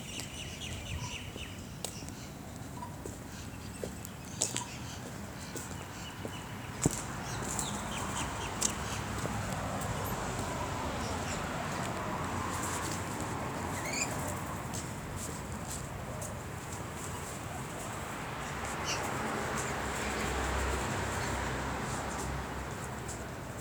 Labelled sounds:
Common Myna (Acridotheres tristis)
- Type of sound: song